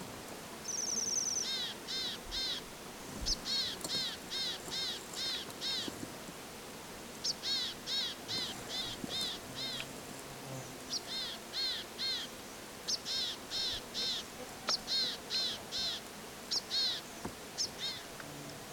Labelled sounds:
Grey-headed Chickadee (Poecile cinctus)
- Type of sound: call